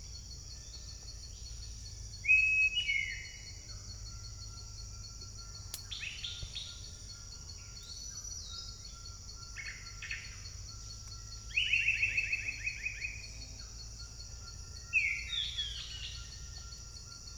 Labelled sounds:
Lawrence's Thrush (Turdus lawrencii)
- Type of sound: song